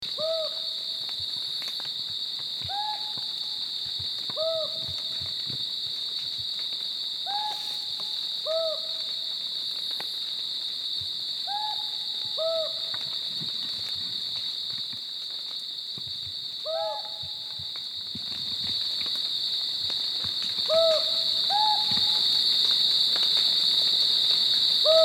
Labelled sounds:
Little Sumba Hawk-Owl (Ninox sumbaensis)
- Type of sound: song
- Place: Km 70, Lewa-Waikabubak Hwy, Sumba, Indonesia
- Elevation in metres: 500
- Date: 2012-08-11 04:45
- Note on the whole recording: Location is approximate